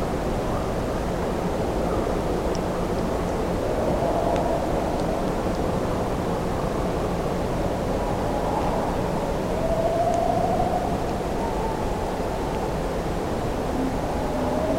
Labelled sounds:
Tawny Owl (Strix aluco)
- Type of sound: song